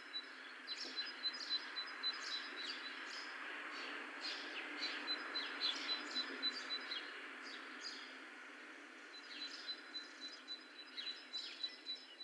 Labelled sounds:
Great Tit (Parus major)
- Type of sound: song